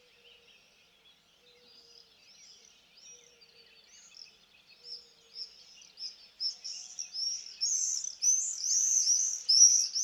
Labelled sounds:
Common Swift (Apus apus)
- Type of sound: flight call